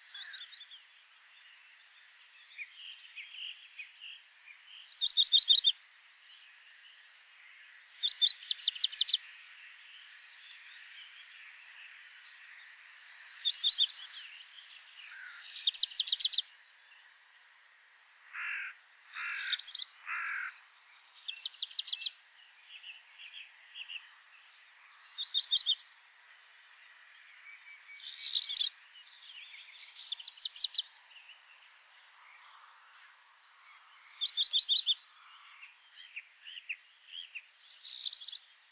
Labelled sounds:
Black Redstart (Phoenicurus ochruros)
- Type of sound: song